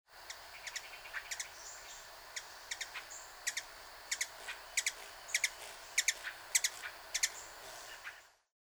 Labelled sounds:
Ruby-throated Hummingbird (Archilochus colubris)
- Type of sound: call
- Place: Elkins Park, PA, United States
- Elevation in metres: 60
- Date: 2013-08-16 06:08